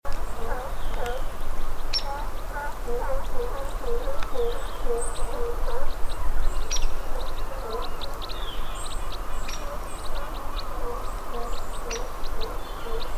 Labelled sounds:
Hairy Woodpecker (Leuconotopicus villosus)
- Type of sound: call
- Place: Rocky Point Bird Observatory, Metchosin, Vancouver Island, BC, Canada
- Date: 2012-09-03 10:20